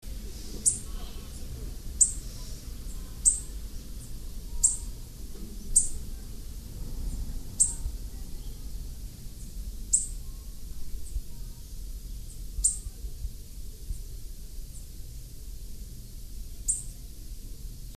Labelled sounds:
Bananaquit (Coereba flaveola)
- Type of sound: call
- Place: Águas Claras, Brusque, Santa Catarina, Brazil
- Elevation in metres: 45
- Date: 2010-03-26 16:00